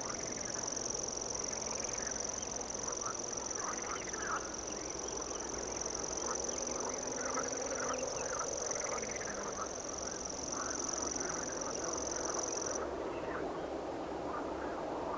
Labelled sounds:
Common Grasshopper Warbler (Locustella naevia)
- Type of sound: song